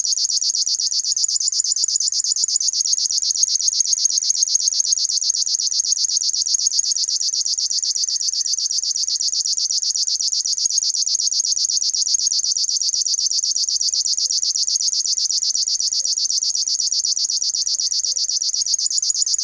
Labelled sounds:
River Warbler (Locustella fluviatilis)
- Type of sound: song